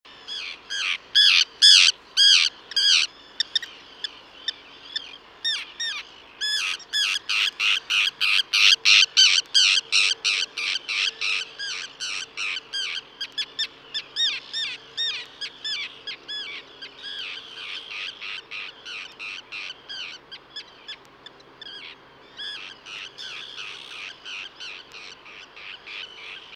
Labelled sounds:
Common Tern (Sterna hirundo)
- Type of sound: call
- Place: Sterneneiland, Knokke-Heist, West-Vlaanderen, Belgium
- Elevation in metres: 0
- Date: 2015-06-15